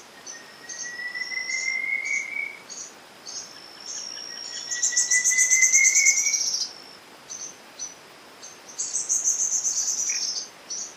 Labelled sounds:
Pallid Spinetail (Cranioleuca pallida)